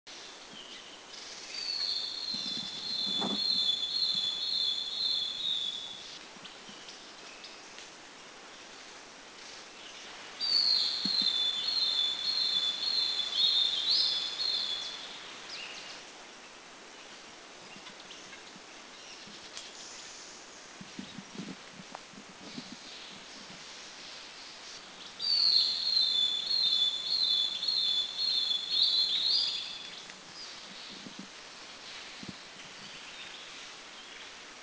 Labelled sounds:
Long-tailed Broadbill (Psarisomus dalhousiae)
- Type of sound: call
- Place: Na Hin Forest, Khammouane Province, Laos
- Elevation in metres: 190
- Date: 2009-12-05 09:00